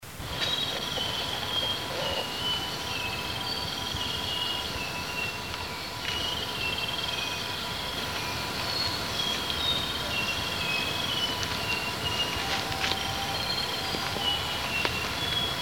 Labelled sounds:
Northern Nightingale-Wren (Microcerculus philomela)
- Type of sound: song
- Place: La Tirimbina Biological Station, La Virgen de Sarapiqui, Heredia, Costa Rica
- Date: 2006-04-02 8:30